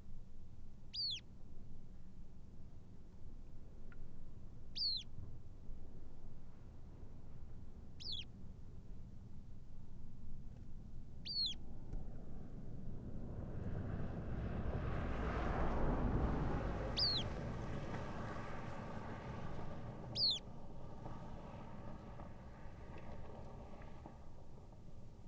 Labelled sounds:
Puna Miner (Geositta punensis)